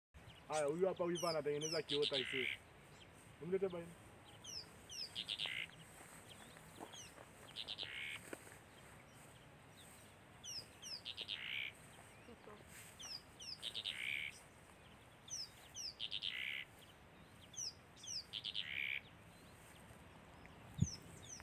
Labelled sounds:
Rattling Cisticola (Cisticola chiniana)
- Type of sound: song
- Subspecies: ukamba
- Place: Nanja dam, Monduli, Arusha Region, Tanzania
- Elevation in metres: 1400
- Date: 2020-02-11 13:02